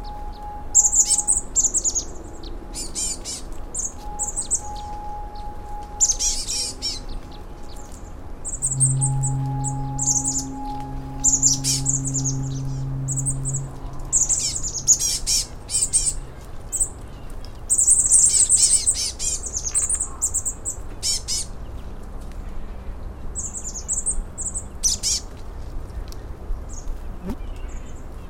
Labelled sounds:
Chestnut-backed Chickadee (Poecile rufescens)
- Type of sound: call